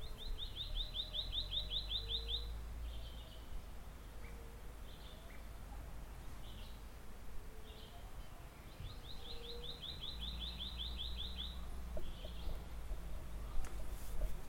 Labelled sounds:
Scrub Greenlet (Hylophilus flavipes)
- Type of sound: song